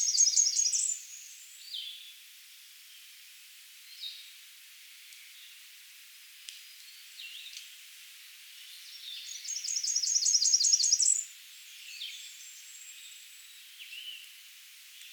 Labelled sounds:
Blackburnian Warbler (Setophaga fusca)
- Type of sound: song